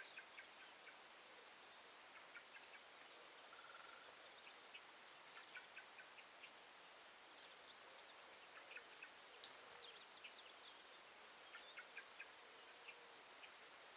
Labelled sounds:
European Robin (Erithacus rubecula)
- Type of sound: call